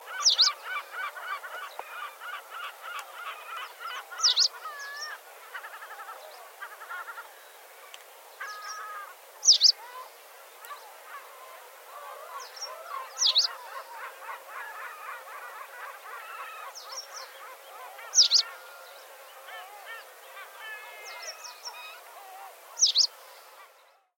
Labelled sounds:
White Wagtail (Motacilla alba)
- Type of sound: call
- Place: Chablais de Cudrefin, VD, Switzerland
- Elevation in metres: 420
- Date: 2017-07-06 10:30